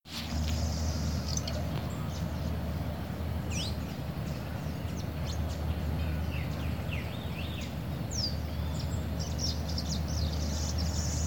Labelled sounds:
Blue-and-white Swallow (Pygochelidon cyanoleuca)
- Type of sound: song
- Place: Medellin, Antioquia, Colombia
- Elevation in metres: 1600
- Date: 2018-03-22 07:10